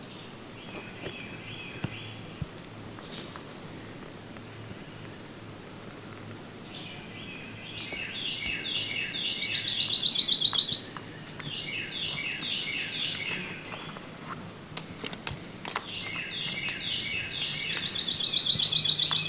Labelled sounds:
Pine Warbler (Setophaga pinus)
- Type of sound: song